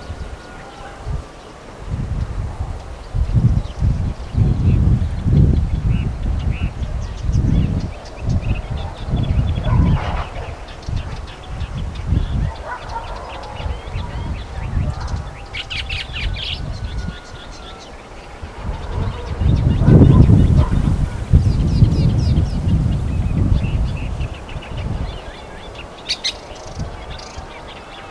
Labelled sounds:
Daurian Starling (Agropsar sturninus)